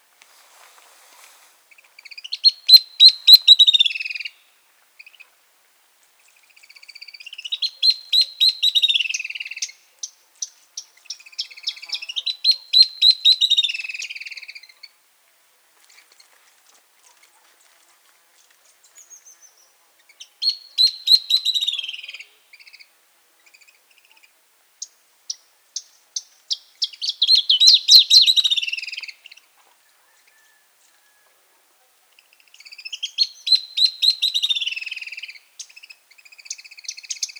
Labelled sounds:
Line-cheeked Spinetail (Cranioleuca antisiensis)
- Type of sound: song